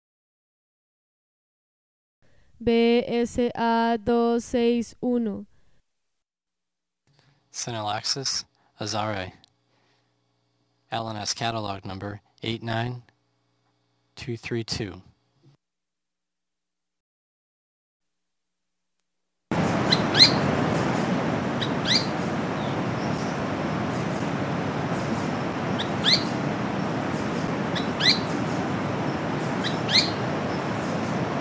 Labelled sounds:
Azara's Spinetail (Synallaxis azarae)